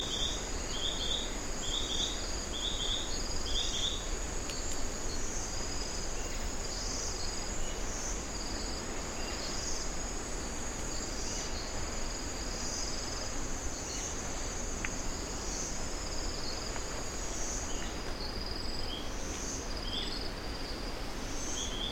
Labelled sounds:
Amazonian Royal Flycatcher (Onychorhynchus coronatus)
- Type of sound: call
- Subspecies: castelnaui
- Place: Bacia 103, Belterra, PA, Brazil
- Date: 2010-11-29